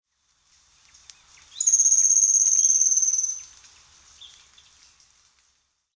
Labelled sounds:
White-wedged Piculet (Picumnus albosquamatus)
- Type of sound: song
- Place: Montividiu, Goiás, Brazil
- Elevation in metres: 850
- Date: 2015-06-03 08:30